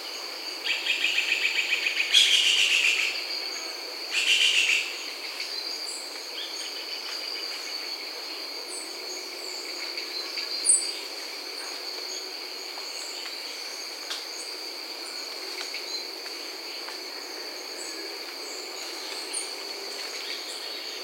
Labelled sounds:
Hispaniolan Woodpecker (Melanerpes striatus)